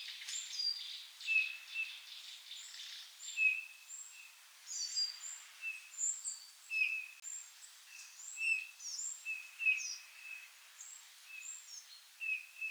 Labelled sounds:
Eurasian Bullfinch (Pyrrhula pyrrhula)